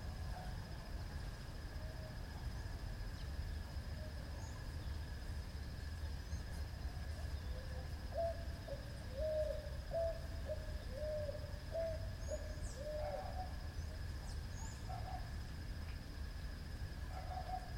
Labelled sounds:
Picazuro Pigeon (Patagioenas picazuro)
- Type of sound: song